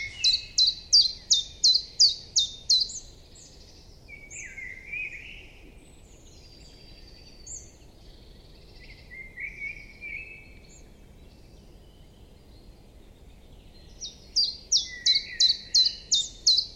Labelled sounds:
Common Chiffchaff (Phylloscopus collybita)
- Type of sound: song